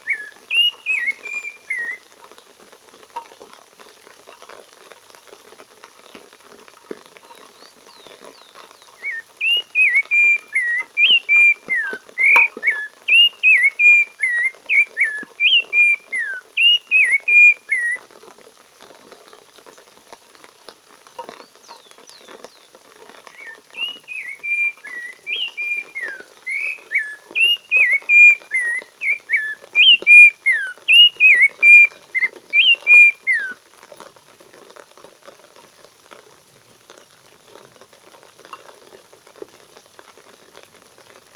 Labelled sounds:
Rufous-bellied Thrush (Turdus rufiventris)
- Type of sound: song